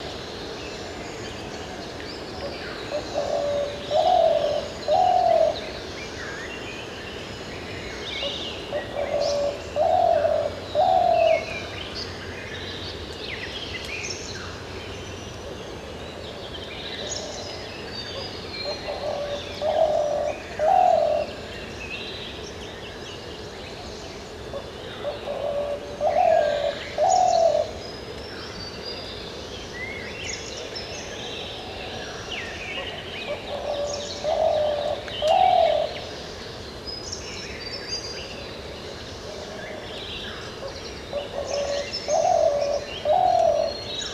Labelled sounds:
Spotted Dove (Spilopelia chinensis)
- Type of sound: call, song
- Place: Karwapani-Asarori Fireline, Dehradun, Uttarakhand, India
- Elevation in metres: 600
- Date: 2016-04-16 06:30